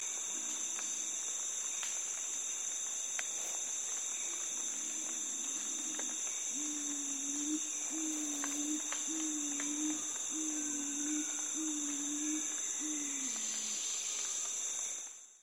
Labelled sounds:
Afep Pigeon (Columba unicincta)
- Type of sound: song
- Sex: male
- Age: adult
- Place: Mikongo, Lope, Ogooué-Ivindo, Gabon
- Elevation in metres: 420
- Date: 2024-02-14 10:00